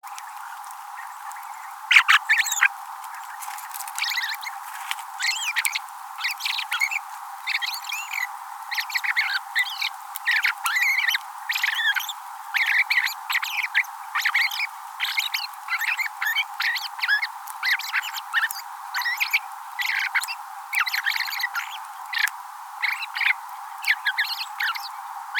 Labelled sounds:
Fieldfare (Turdus pilaris)
- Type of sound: call, song
- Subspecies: glacioborealis
- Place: Cheboksary, gorod Cheboksary, Республика Чувашская - Чувашия, Russian Federation
- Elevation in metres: 190
- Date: 2014-12-16 11:00